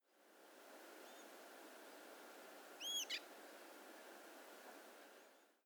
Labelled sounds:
Fieldfare (Turdus pilaris)
- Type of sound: flight call
- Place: Tychy Hetmańska (near Tychy), Tychy, śląskie, Poland
- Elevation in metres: 260
- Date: 2020-09-27 06:52